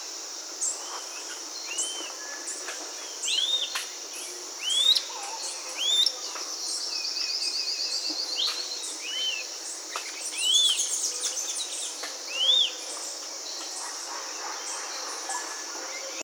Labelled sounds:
Zimmer's Flatbill (Tolmomyias assimilis)
- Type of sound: song